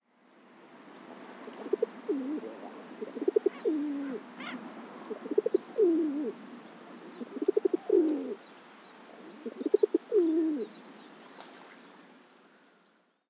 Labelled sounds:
Rock Dove (Columba livia)
- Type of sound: song
- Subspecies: domestica
- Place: Tychy, Tychy, śląskie, Poland
- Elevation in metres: 260
- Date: 2020-03-20 13:21